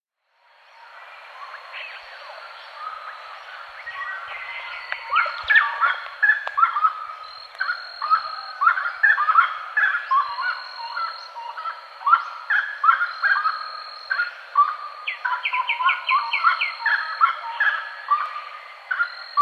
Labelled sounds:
Grey-cowled Wood Rail (Aramides cajaneus)
- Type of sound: song
- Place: Villa Rica Coffee plantations, Pasco, Peru
- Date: 2008-08-02 06:30
- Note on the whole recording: ID certainty 100%. (Archiv. tape 535 side A track 123 seq. A)